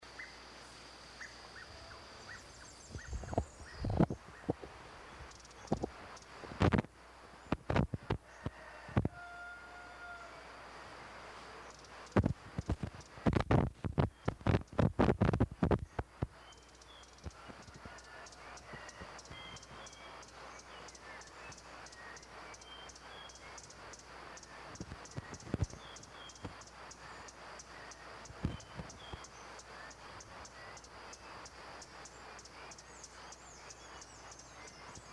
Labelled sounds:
Chestnut-bellied Hummingbird (Saucerottia castaneiventris)
- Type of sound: call
- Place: Soata (Reserva de Aves para Amazilia castaneiventris y Macroagelaius), Colombia
- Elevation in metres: 1980
- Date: 2008-01-01 08:41